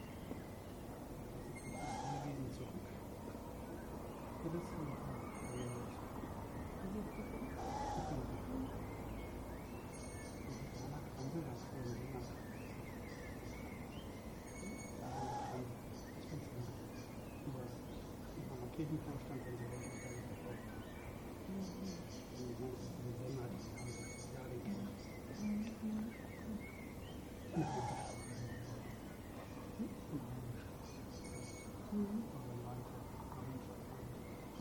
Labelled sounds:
Long-eared Owl (Asio otus)